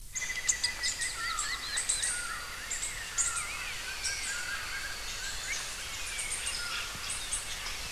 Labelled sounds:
Opal-rumped Tanager (Tangara velia)
- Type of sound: call
- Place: Rio Cristalino Jungle Lodge, Mato Grosso, Brazil
- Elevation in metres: 200
- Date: 2005-07-24 06:30
- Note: ID certainty 100%. (Archiv. tape 374 side A track 24 seq. A)